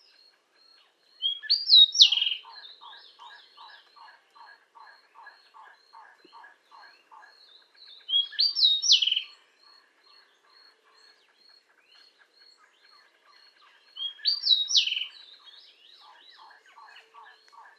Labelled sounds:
Happy Wren (Pheugopedius felix)
- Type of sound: song